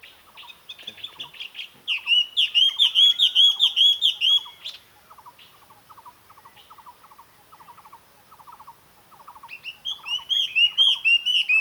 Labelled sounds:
Spiny Babbler (Turdoides nipalensis)
- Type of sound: song
- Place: World Peace Pagoda, Pokhara, Nepal
- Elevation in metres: 1000
- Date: 2016-04-24 10:30